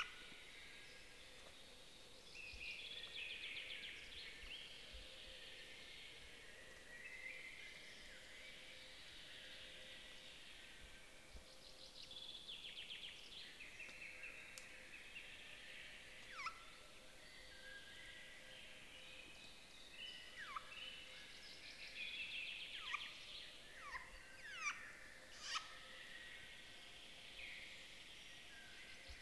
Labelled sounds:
Spotted Nutcracker (Nucifraga caryocatactes)